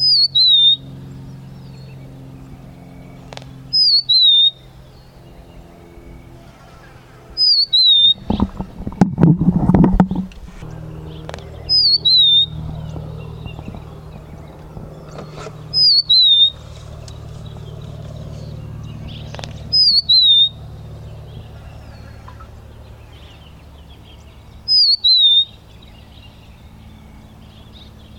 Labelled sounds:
Rufous-naped Lark (Mirafra africana)
- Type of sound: call